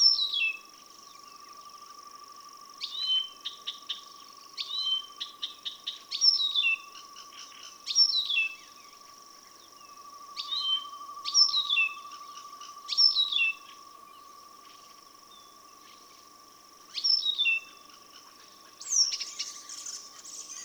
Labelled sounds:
Blyth's Reed Warbler (Acrocephalus dumetorum)